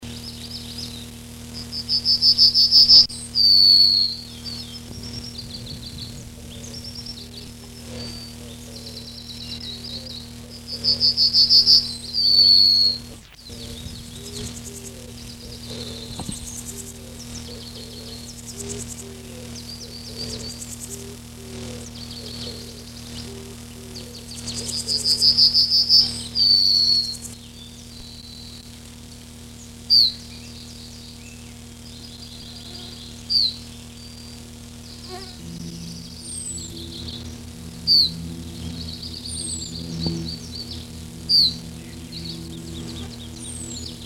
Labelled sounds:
Pine Bunting (Emberiza leucocephalos)
- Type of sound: call, song
- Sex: male
- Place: Ekhirit-Bulagatsky District, Irkutskaya oblast', Russian Federation
- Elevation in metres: 550
- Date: 1993-06-14 13:00